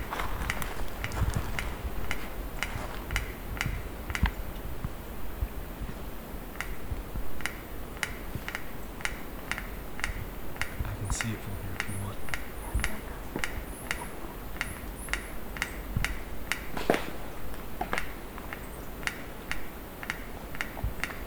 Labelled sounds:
Horned Guan (Oreophasis derbianus)
- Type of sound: alarm call